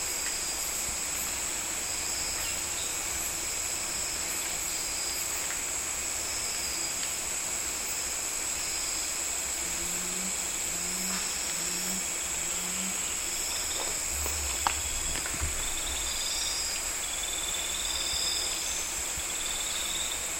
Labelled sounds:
Goliath Coucal (Centropus goliath)